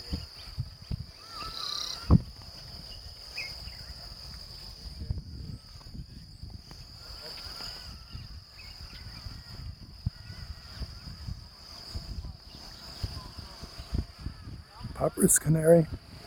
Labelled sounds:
Papyrus Canary (Crithagra koliensis)
- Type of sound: call